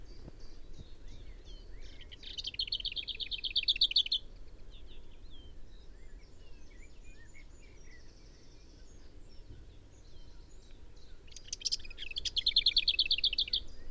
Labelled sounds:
Lesser Whitethroat (Curruca curruca)
- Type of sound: song
- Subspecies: curruca
- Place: Ryedale District (near Helperthorpe), North Yorkshire, England, United Kingdom
- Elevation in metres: 80
- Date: 2023-05-09 06:36